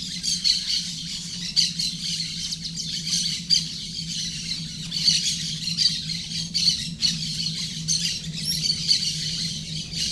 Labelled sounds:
Yellow-chevroned Parakeet (Brotogeris chiriri)
- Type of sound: song